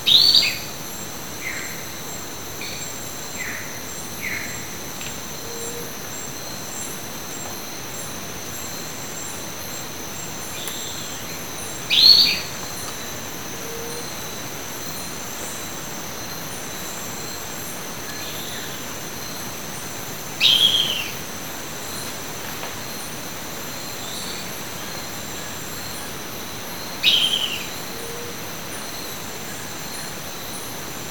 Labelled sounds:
Black-billed Flycatcher (Aphanotriccus audax)
- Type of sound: song